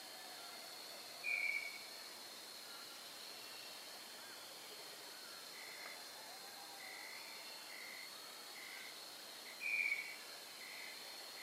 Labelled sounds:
Brown Tinamou (Crypturellus obsoletus)
- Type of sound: song